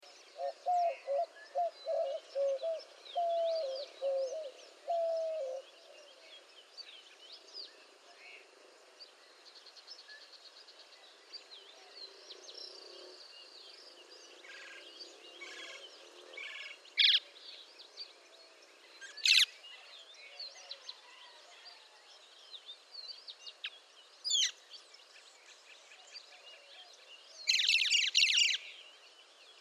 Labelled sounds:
White-winged Dove (Zenaida asiatica)
- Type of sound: song
- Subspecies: mearnsi
- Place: Tesia, Rio Mayo, Sonora, Mexico
- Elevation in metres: 50
- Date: 2019-07-20 05:35